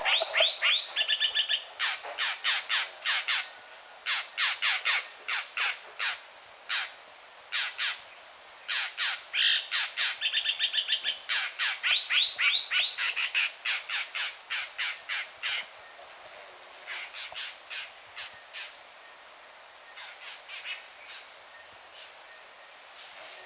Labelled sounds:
Fork-tailed Drongo (Dicrurus adsimilis)
- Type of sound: song
- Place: Gede (near Watamu), Malindi, Kilifi County, Kenya
- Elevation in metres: 10
- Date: 2022-04-22 04:30
- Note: dawn song of same bird as XC756266, XC756267, XC756270, XC756271 and XC756274, but another 6 minutes later. It has changed again to a different motive, this time even more agitated. Bird again flying away to a different perch towards end of recording, but not changing tune